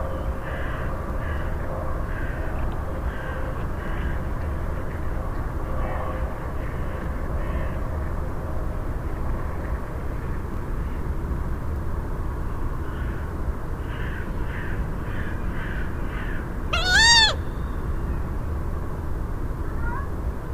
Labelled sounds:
Wood Duck (Aix sponsa)
- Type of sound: call